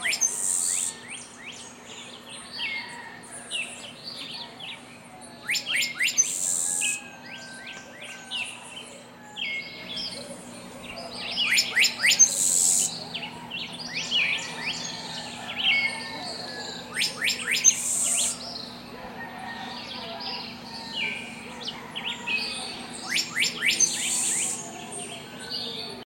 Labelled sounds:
Puerto Rican Bullfinch (Melopyrrha portoricensis)
- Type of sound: song